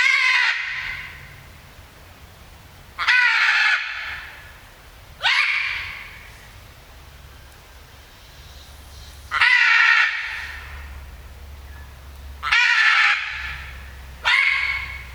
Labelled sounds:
Red-and-green Macaw (Ara chloropterus)
- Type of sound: call